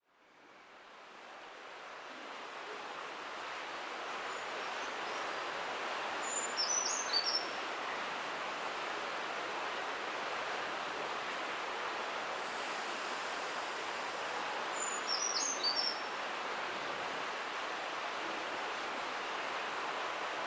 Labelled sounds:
Brown Creeper (Certhia americana)
- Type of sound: song
- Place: Dromore Trails Middle Loop, Canada
- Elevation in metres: 20
- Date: 2021-04-30 08:42